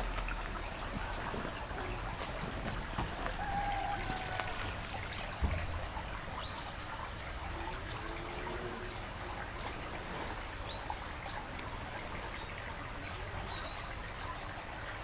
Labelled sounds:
Eurasian Blue Tit (Cyanistes caeruleus)
- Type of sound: call